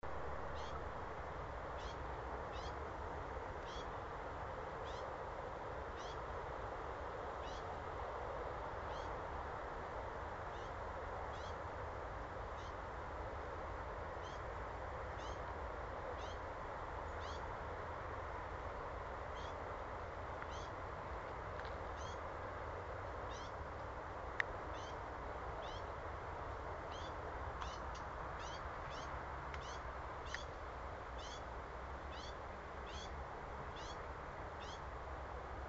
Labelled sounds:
Lesser Whitethroat (Curruca curruca)
- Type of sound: begging call, call, subsong
- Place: Cheboksary, gorod Cheboksary, Chuvashia, Russian Federation
- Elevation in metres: 190
- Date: 2013-08-03 11:30